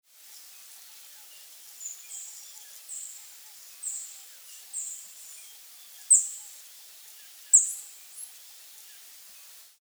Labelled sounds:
African Pygmy Kingfisher (Ispidina picta)
- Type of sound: flight call
- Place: Budongo Forest, Uganda
- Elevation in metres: 1100
- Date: 2015-03-13 07:57